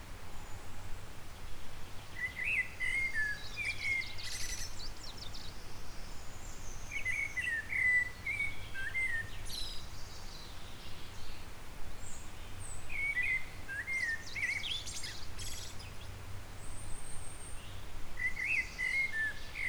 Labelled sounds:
Common Blackbird (Turdus merula)
- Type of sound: song